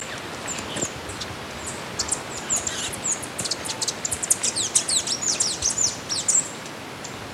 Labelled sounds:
Chestnut-vented Conebill (Conirostrum speciosum)
- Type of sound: song
- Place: Chapada dos Guimaraes, Mato Grosso, Brazil
- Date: 2005-07-18 16:30
- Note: ID certainty 95%. (Archiv. tape 371 side A track 14 seq. A)